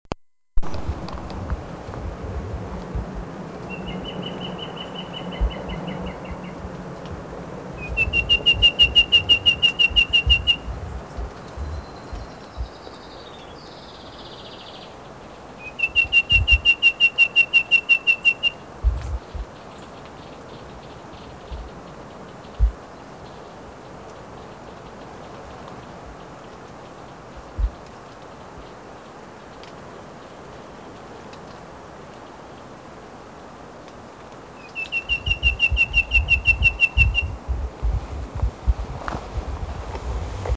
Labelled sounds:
Rufous-breasted Antpitta (Grallaricula leymebambae)
- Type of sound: Song
- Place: Esperanza, Manu Road, Cusco, Peru
- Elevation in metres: 2705
- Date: 2009-06-15 07:10